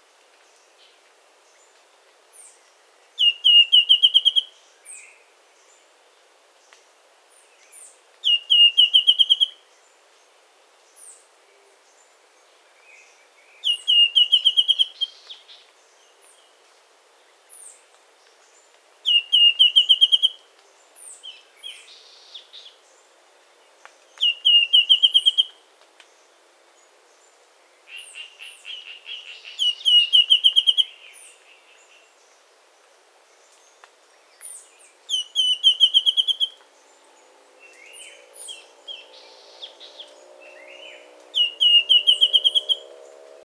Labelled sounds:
Recurve-billed Bushbird (Clytoctantes alixii)
- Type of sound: song